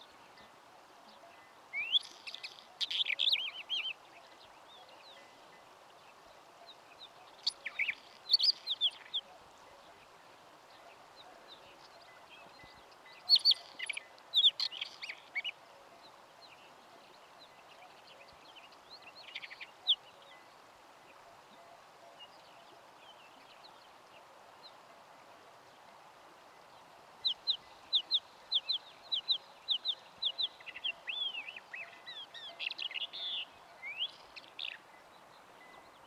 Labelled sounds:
Isabelline Wheatear (Oenanthe isabellina)
- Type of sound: song